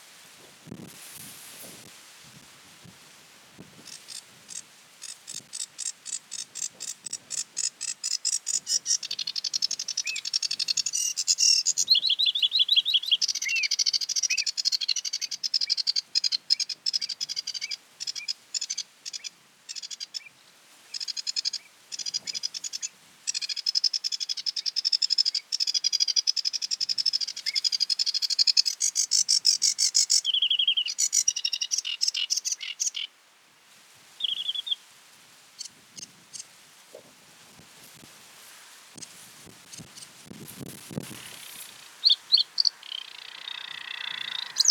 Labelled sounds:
Sedge Warbler (Acrocephalus schoenobaenus)
- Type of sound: song